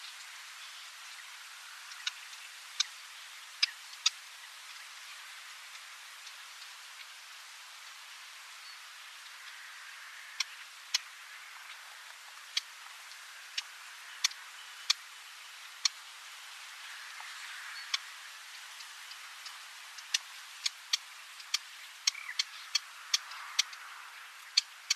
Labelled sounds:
Eastern Olivaceous Warbler (Iduna pallida)
- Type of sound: call
- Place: Golestan, Iran
- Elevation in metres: -10
- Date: 2019-04-24 15:30